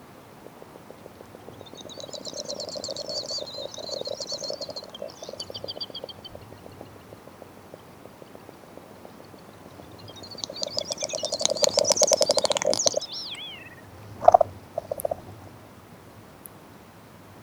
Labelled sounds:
Great Snipe (Gallinago media)
- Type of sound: song